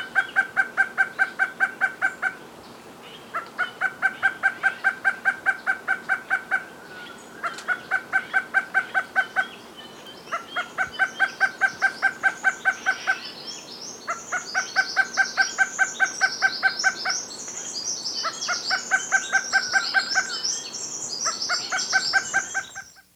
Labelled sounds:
Utcubamba Tapaculo (Scytalopus intermedius)
- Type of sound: song